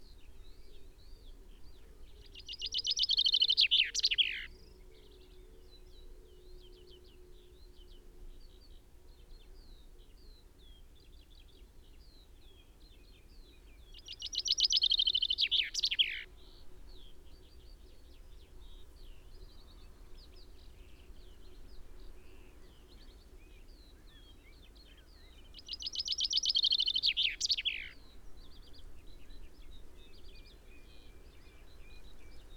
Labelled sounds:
Common Chaffinch (Fringilla coelebs)
- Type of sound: song
- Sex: male
- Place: Ryedale District (near Helperthorpe), North Yorkshire, England, United Kingdom
- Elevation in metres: 80
- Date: 2014-04-27 06:45